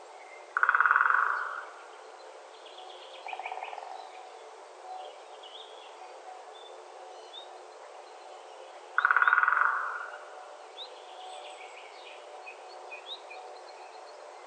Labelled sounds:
Great Spotted Woodpecker (Dendrocopos major)